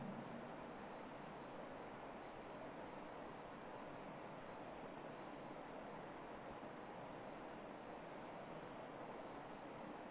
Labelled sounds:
Blakiston's Fish Owl (Bubo blakistoni)
- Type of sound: duet